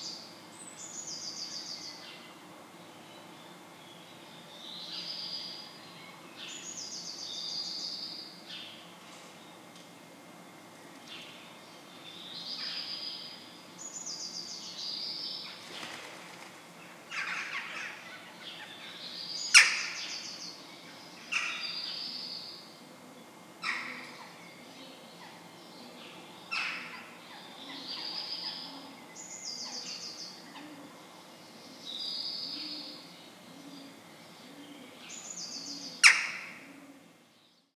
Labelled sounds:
Western Jackdaw (Coloeus monedula)
- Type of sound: call